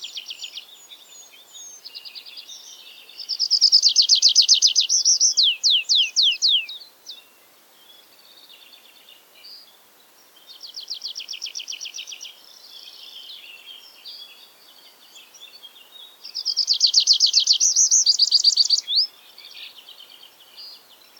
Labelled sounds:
Tree Pipit (Anthus trivialis)
- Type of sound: song